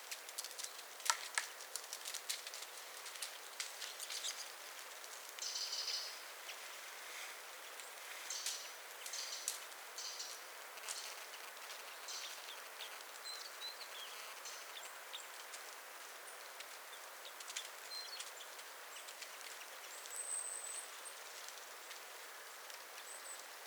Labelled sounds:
Red Crossbill (Loxia curvirostra)